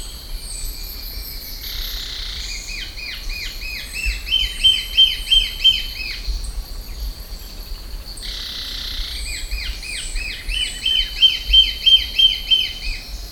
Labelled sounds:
Rufous-breasted Leaftosser (Sclerurus scansor)
- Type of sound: song